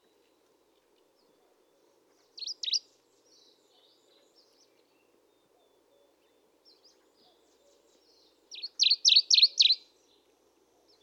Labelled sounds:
Dusky Warbler (Phylloscopus fuscatus)
- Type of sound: song
- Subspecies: fuscatus
- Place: Chuluut Gol, Mongolia
- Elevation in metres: 2240
- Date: 2013-05-24 07:36